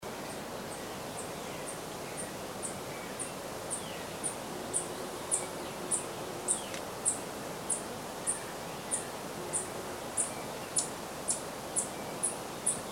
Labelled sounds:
Common Bush Tanager (Chlorospingus flavopectus)
- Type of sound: song
- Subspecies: phaeocephalus
- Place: Zamora-Chinchipe: Reserva Tapichalaca, near Q. Cristopher Parson, Ecuador
- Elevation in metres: 2250
- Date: 2004-11-12 06:13